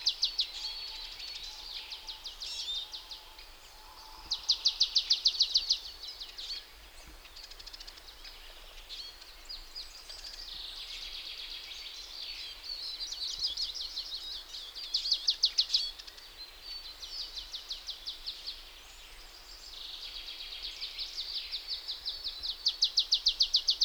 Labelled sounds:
Marsh Tit (Poecile palustris)